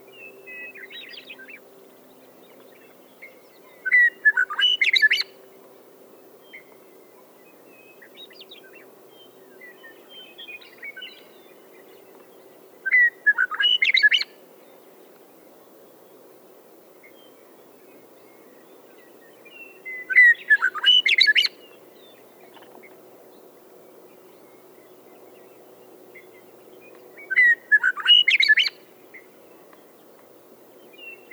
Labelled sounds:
Western Meadowlark (Sturnella neglecta)